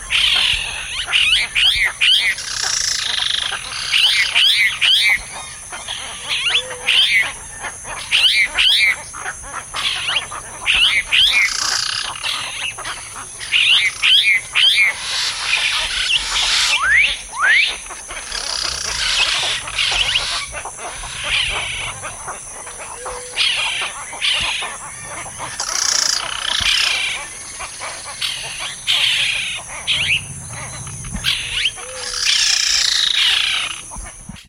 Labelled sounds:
Black-capped Donacobius (Donacobius atricapilla)
- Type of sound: song